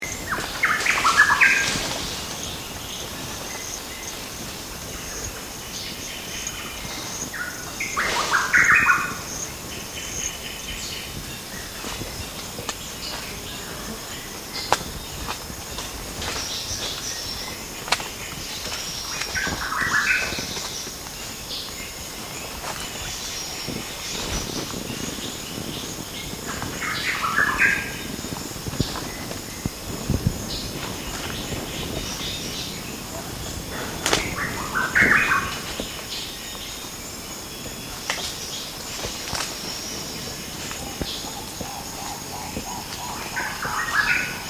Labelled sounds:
Eastern Nicator (Nicator gularis)
- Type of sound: song
- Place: Ukami Forest, Udzungwa Mts, Iringa Region, Tanzania
- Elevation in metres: 1100
- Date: 2003-01-24
- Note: Was tape recording a large red colobus feeding party (a few jumps and a few high pitched sounds can be heard), when I afterwards noted this species of bird! A bradypterus's 'tick-click' calls may be heard. Towards the end a tauraco can be heard in the distance